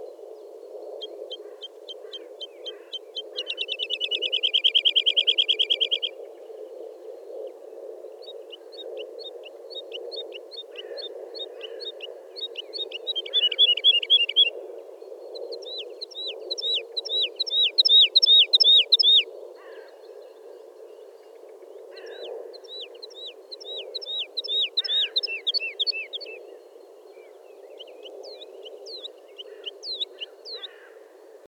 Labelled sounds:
Woodlark (Lullula arborea)
- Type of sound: song